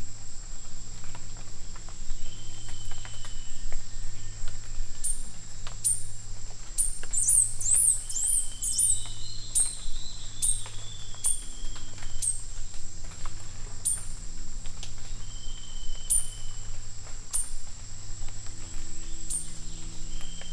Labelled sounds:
Grey-headed Tanager (Eucometis penicillata)
- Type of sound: song